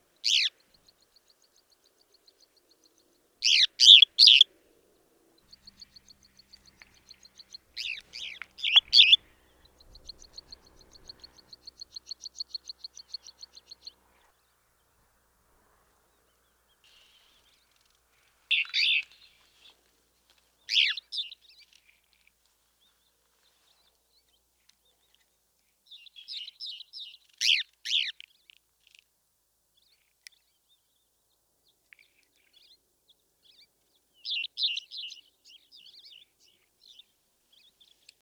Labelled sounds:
Sickle-winged Chat (Emarginata sinuata)
- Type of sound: call